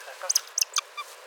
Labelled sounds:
Japanese Sparrowhawk (Accipiter gularis)
- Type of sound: call
- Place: Baikal Ringing Station, Tankhoy, Irkutsk, Russian Federation
- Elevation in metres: 440
- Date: 2018-05-22 11:07
- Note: Volume increase and high pass using Audacity. Calling while ringing the bird